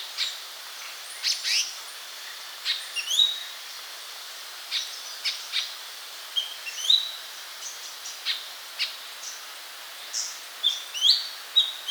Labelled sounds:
Yellow-throated Leafbird (Chloropsis palawanensis)